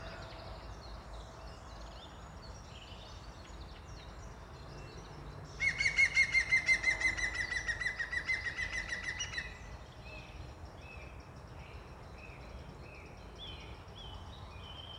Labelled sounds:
European Green Woodpecker (Picus viridis)
- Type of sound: call
- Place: Stiens, Leeuwarden, Friesland, Netherlands
- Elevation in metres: 0
- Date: 2022-02-23 07:26